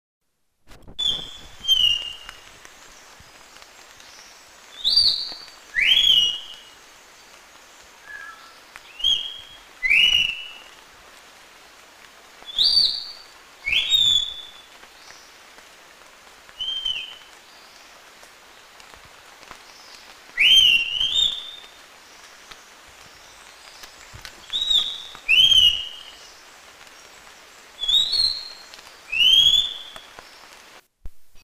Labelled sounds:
Sao Tome Grosbeak (Crithagra concolor)
- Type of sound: song
- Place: Ribeira Peixe, Sao Tome
- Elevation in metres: 150
- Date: 2007-08-04 09:00